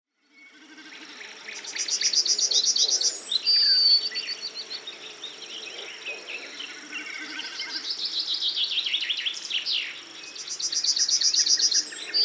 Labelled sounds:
Yellowhammer (Emberiza citrinella)
- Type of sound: song
- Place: Sala Municipality, Västmanland County, Sweden
- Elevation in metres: 60
- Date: 2022-06-04 07:30